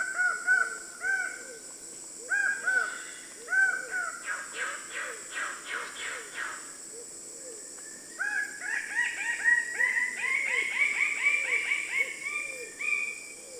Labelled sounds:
Red Bird-of-paradise (Paradisaea rubra)
- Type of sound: call